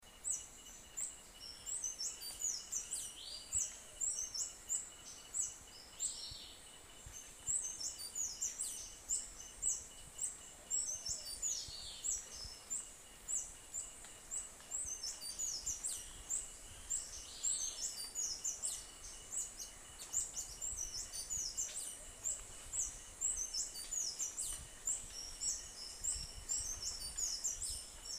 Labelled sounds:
Stripe-throated Hermit (Phaethornis striigularis)
- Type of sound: lek
- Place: El Paujil ProAves reserve, Colombia
- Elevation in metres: 250
- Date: 2010-04-15